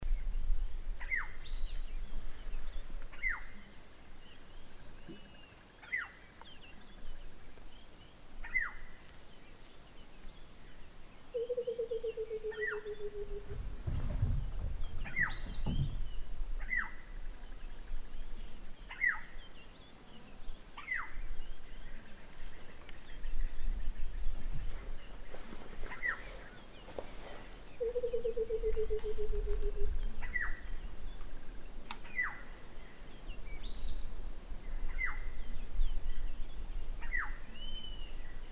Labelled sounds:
Black-headed Oriole (Oriolus larvatus)
- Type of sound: song
- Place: Mpala Safari Lodge, South Africa
- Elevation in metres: 360
- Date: 2018-11-12 06:34